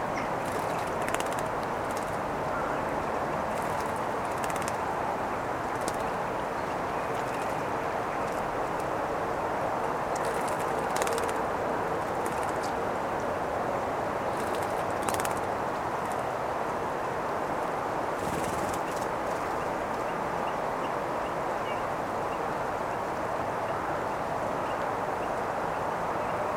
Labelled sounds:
Eurasian Bullfinch (Pyrrhula pyrrhula)
- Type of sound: wingbeats of bathing